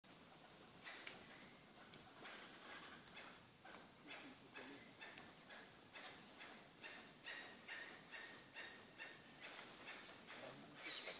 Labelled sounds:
Emerald Toucanet (Aulacorhynchus prasinus)
- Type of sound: call
- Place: Parque Nacional Montaña de Santa Bárbara, Sector El Cedral (Zona Nucleo), Honduras
- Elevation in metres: 1800
- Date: 2014-11-14 10:30
- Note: At least 4 Emerald Toucanets were on the same tree with at least 7 Bushy-crested Jays. Both species were vocalizing loudly and seemed very agitated